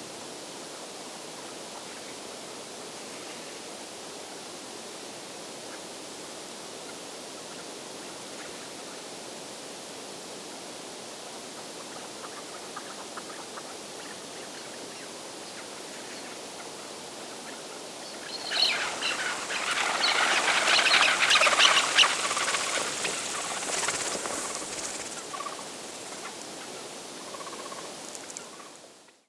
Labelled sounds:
Chukar Partridge (Alectoris chukar)